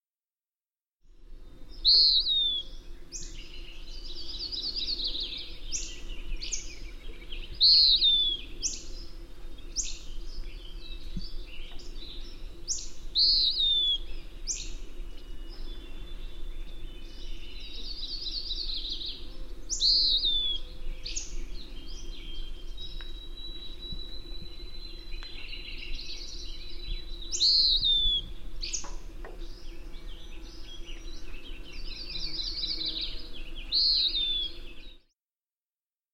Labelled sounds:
Western Wood Pewee (Contopus sordidulus)
- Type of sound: song
- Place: Fraser-Fort George C (near Punchaw), Fraser-Fort George, British Columbia, Canada
- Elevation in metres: 700
- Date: 2018-05-25 09:30
- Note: Bird was very active moving between perches in a mixed hardwood grove at the edge of a large clearing